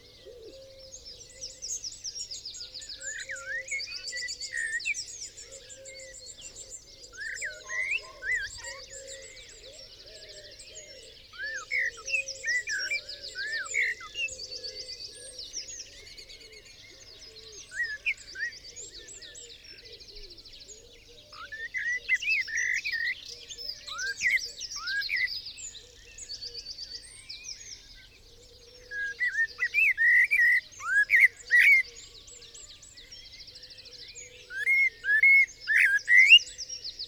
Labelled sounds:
Common Blackbird (Turdus merula)